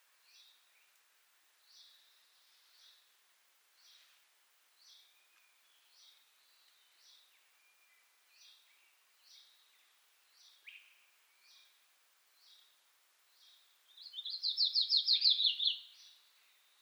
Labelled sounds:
Painted Whitestart (Myioborus pictus)
- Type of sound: song